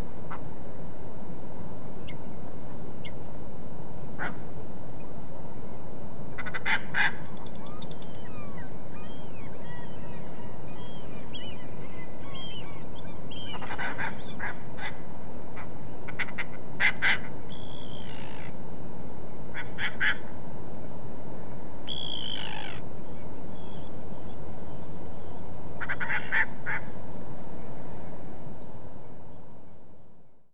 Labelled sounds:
Caspian Tern (Hydroprogne caspia)
- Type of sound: call